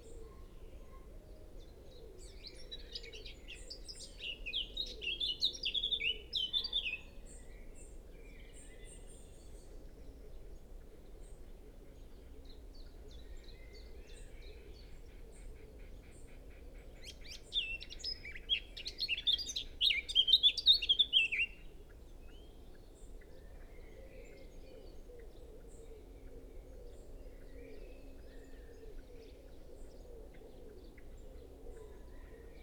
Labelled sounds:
Eurasian Blackcap (Sylvia atricapilla)
- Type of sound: song